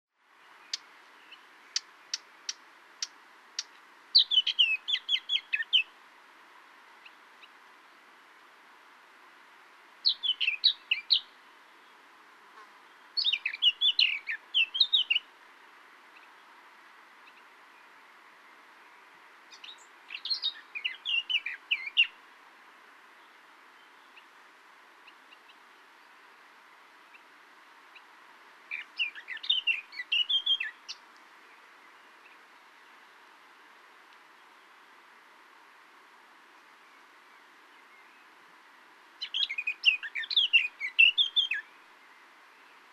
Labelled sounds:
Eurasian Blackcap (Sylvia atricapilla)
- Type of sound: call, song
- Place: Madeira, Madeira, Portugal
- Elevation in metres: 240
- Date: 2017-06-02 16:00